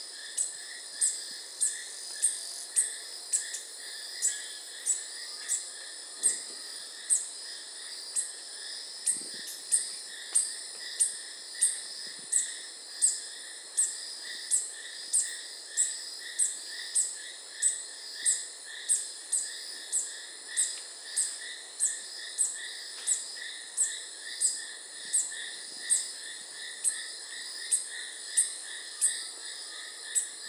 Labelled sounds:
Green-and-gold Tanager (Tangara schrankii)
- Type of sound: song
- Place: Iturralde, Departamento de La Paz, Bolivia
- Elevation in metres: 360
- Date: 2017-11-10 17:00